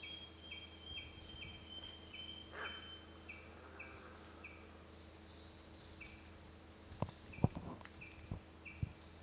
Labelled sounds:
Palm-nut Vulture (Gypohierax angolensis)
- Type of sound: Courtship display call, call
- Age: adult
- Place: Djomo, Bayanga, Sangha-Mbare, Central African Republic
- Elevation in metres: 380
- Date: 2021-01-06 10:30
- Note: two birds perched in the canopy, the one, presumably the male calling intermittently with head lowered